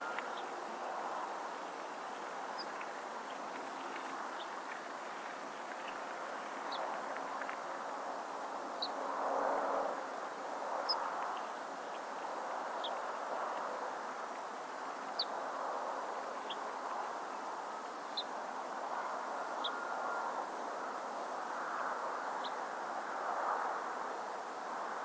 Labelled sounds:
Ortolan Bunting (Emberiza hortulana)
- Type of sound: flight call
- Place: Kortrijk, West-Vlaanderen, Vlaams Gewest, Belgium
- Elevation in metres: 50
- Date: 2019-09-03 07:35